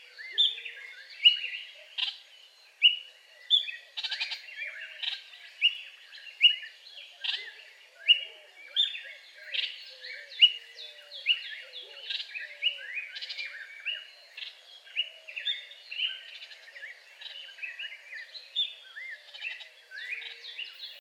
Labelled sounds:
Streak-backed Oriole (Icterus pustulatus)
- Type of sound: dawn song